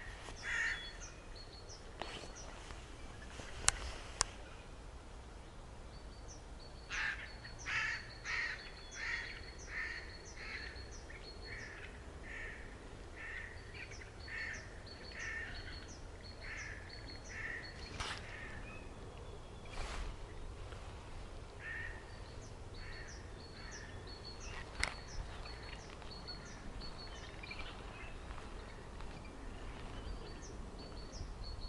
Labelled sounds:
Eurasian Jay (Garrulus glandarius)